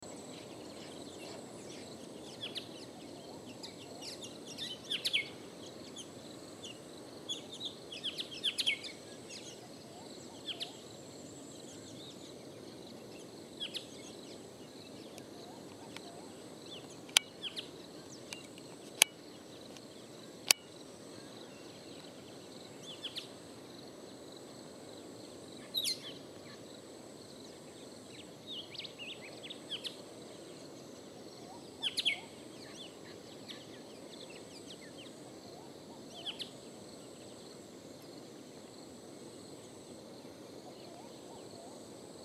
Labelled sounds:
White-cheeked Honeyeater (Phylidonyris niger)
- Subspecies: niger
- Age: adult
- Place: Lake Hiawatha, Clarence Valley Council, New South Wales, Australia
- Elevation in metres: 20
- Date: 2022-03-18 08:11